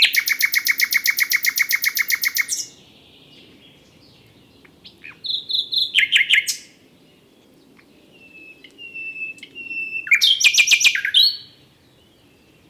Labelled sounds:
Common Nightingale (Luscinia megarhynchos)
- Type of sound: song